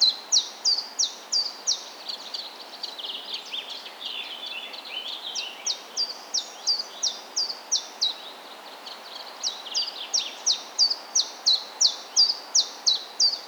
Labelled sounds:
Common Chiffchaff (Phylloscopus collybita)
- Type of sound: song